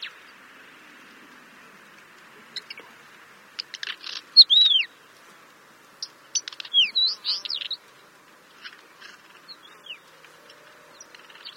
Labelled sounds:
Northern Wheatear (Oenanthe oenanthe)
- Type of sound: song